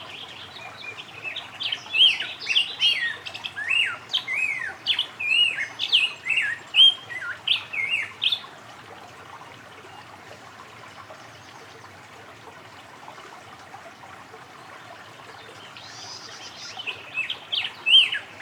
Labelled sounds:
Black-headed Grosbeak (Pheucticus melanocephalus)
- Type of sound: song